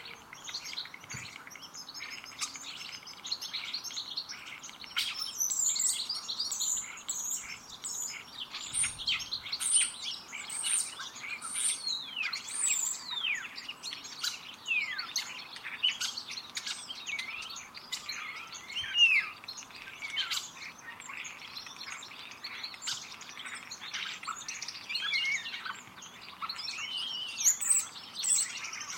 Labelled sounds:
Common Starling (Sturnus vulgaris)